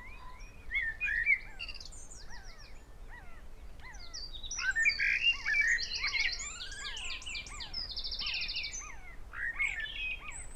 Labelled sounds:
Common Blackbird (Turdus merula)
- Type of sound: song